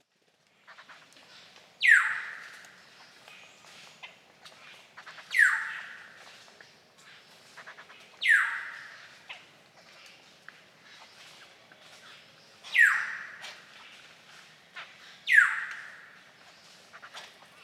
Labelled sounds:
Black-hooded Oriole (Oriolus xanthornus)
- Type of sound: call
- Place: Bardia National Park, Bheri, Mid-Western Region, Nepal
- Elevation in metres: 160
- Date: 2013-01-09 09:30